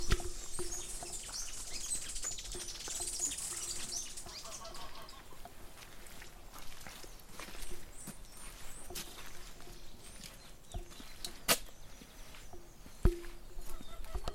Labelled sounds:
Superciliaried Hemispingus (Thlypopsis superciliaris)
- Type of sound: call, song
- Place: Vereda Fraylejonal, La Calera, Cundinamarca, Colombia
- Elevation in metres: 3000
- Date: 2016-08-01 07:30
- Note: two individuals were foraging at forest edge crossing a track. Here in this landscape , native forest is highly fragmented, but near there are large expanses of andean forest at Chingaza national park